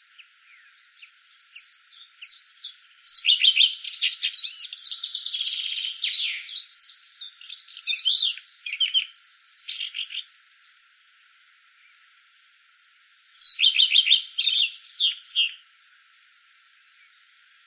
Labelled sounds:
Common Redstart (Phoenicurus phoenicurus)